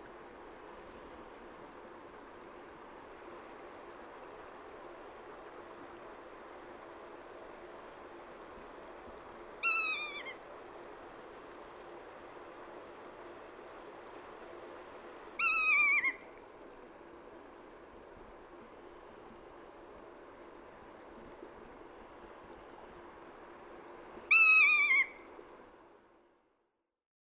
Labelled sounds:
Rough-legged Buzzard (Buteo lagopus)
- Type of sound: alarm call